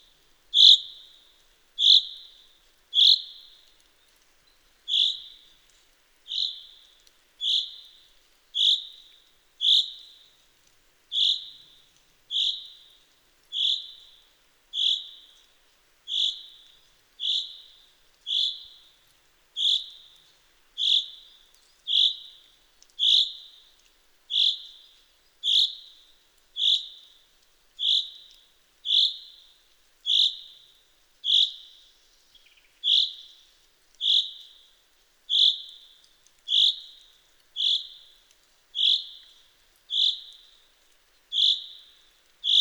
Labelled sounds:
Common Chaffinch (Fringilla coelebs)
- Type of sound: call